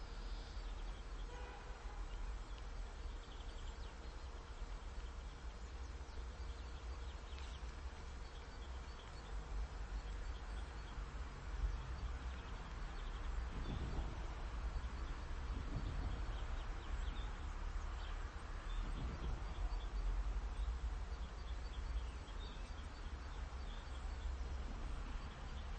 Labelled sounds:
European Greenfinch (Chloris chloris)
- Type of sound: song